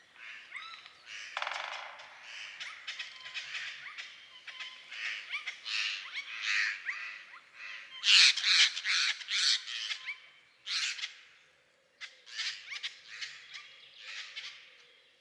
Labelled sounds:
Eurasian Jay (Garrulus glandarius)
- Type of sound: interaction calls, nuptial period
- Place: Chassey, Côte-d'Or, Bourgogne-Franche-Comté, France
- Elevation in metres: 340
- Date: 2023-04-04 08:30